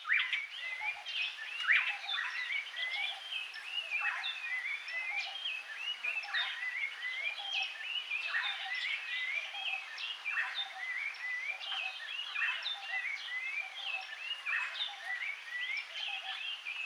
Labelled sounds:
Oriole Warbler (Hypergerus atriceps)
- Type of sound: song